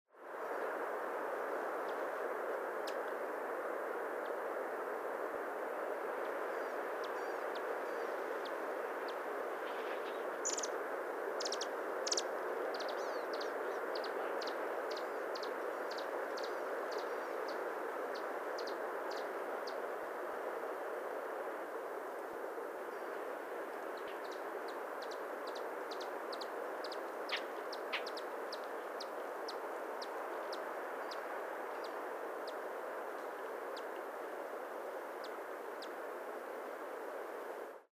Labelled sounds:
Lucifer Sheartail (Calothorax lucifer)
- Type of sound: call
- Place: Laguna Meadows Trail, Big Bend National Park, Brewster Co., Texas, United States
- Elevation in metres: 2000
- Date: 2011-06-20 18:11